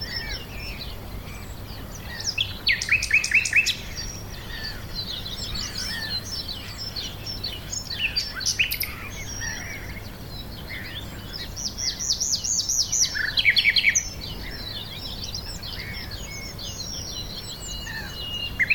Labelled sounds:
Common Nightingale (Luscinia megarhynchos)
- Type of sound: song